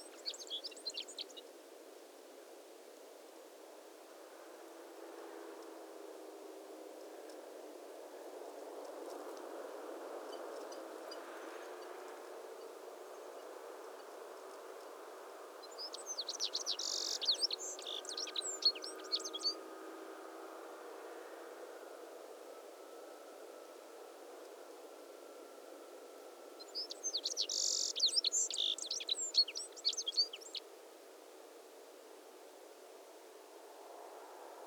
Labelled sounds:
Citril Finch (Carduelis citrinella)